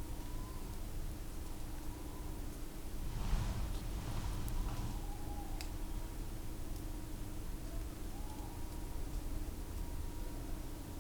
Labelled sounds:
Tawny Owl (Strix aluco)
- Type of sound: call